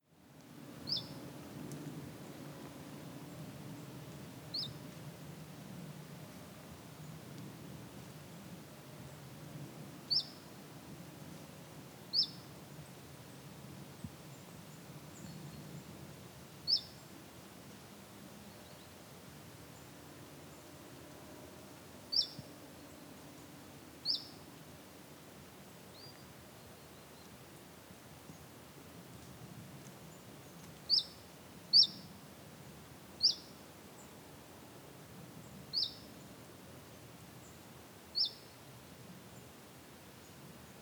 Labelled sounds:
Common Chiffchaff (Phylloscopus collybita)
- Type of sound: call, sweeoo call
- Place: Naturpark Stromberg-Heuchelberg, Baden-Württemberg, Germany
- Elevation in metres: 400
- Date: 2017-10-13 16:41